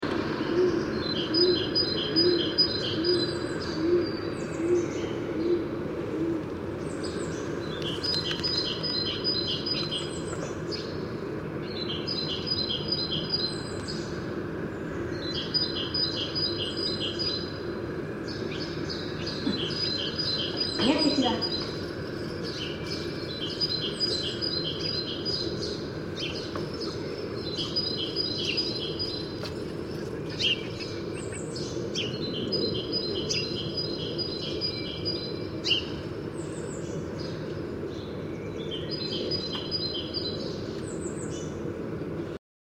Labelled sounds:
Great Tit (Parus major)
- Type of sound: song
- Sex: male
- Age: adult
- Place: Villeurbanne, Rhône, Auvergne-Rhône-Alpes, France
- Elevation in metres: 170
- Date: 2020-03-22 07:30